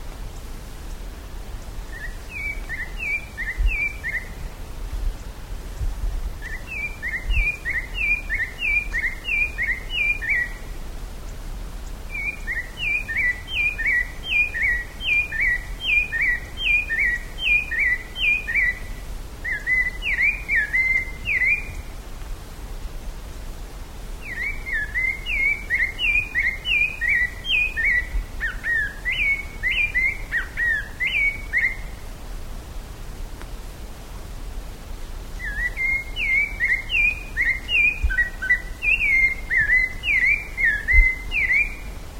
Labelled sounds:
Rufous-bellied Thrush (Turdus rufiventris)